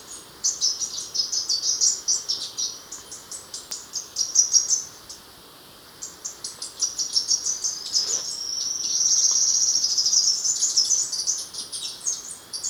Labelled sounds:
Three-striped Warbler (Basileuterus tristriatus)
- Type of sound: chatter